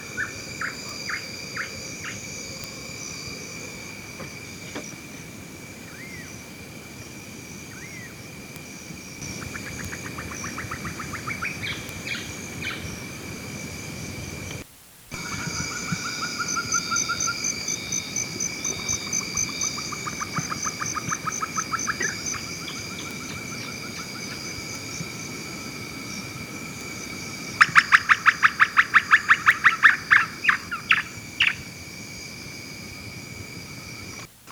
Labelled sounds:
Pacific Pygmy Owl (Glaucidium peruanum)
- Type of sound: song